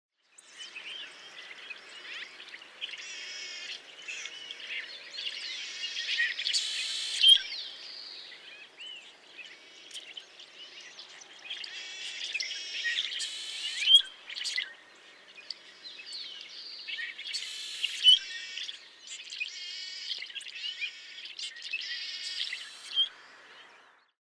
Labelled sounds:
Mourning Sierra Finch (Rhopospina fruticeti)